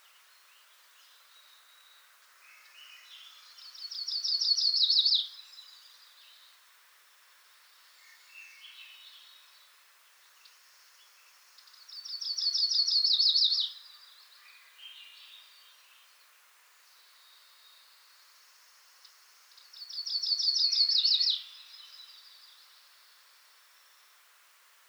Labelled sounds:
Audubon's Warbler (Setophaga auduboni)
- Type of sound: song